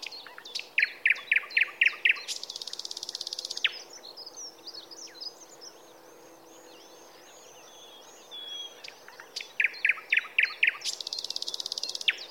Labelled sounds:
Thrush Nightingale (Luscinia luscinia)
- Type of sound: song